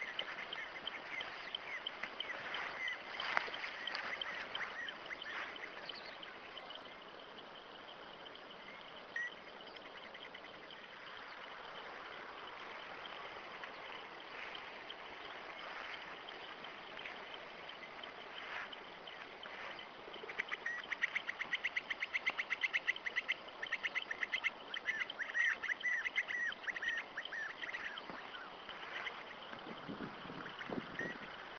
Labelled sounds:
Jameson's Snipe (Gallinago jamesoni)
- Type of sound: flight call